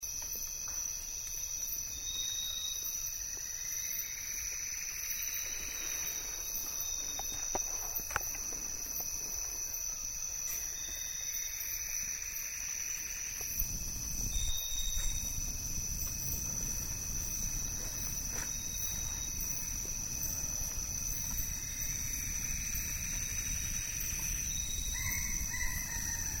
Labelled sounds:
Common Paradise Kingfisher (Tanysiptera galatea)
- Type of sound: song
- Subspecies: browningi
- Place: Foli, Halmahera, Indonesia
- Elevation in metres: 150
- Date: 2011-08-21 05:30